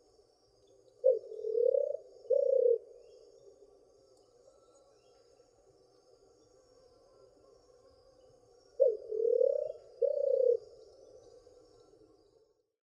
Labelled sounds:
White-crowned Pigeon (Patagioenas leucocephala)
- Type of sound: song